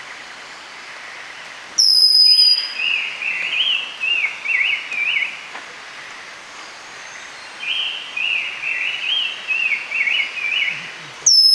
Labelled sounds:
Malayan Whistling Thrush (Myophonus robinsoni)
- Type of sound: call
- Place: Gatehouse at top of old road, Fraser's Hill, Pahang, Malaysia
- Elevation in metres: 1200
- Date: 2019-06-12 07:30